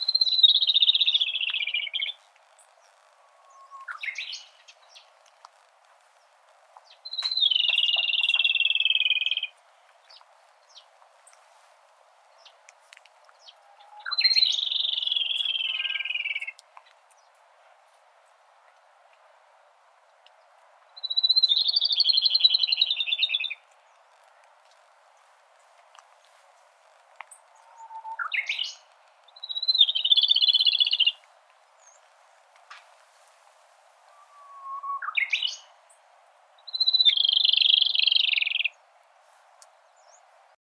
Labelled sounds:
Rufous-tailed Robin (Larvivora sibilans)
- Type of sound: song